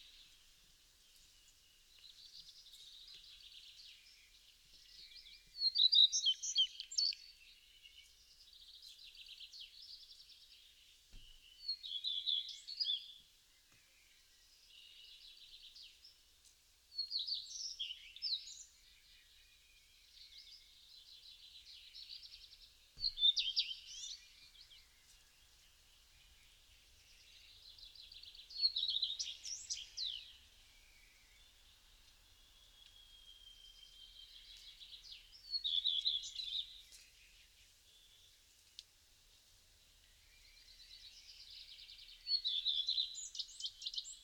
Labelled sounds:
Common Redstart (Phoenicurus phoenicurus)
- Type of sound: song